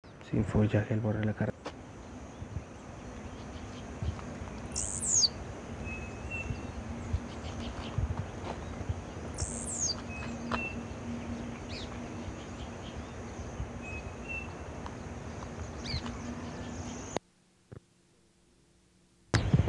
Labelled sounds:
Blue-black Grassquit (Volatinia jacarina)
- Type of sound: song
- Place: Tibacuy, vereda Siberia, Cundinamarca, Colombia
- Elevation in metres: 1120
- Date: 2007-03-27 11:30
- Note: Vocalizacion de macho, respondiendo a las vocalizaciones de un macho vecino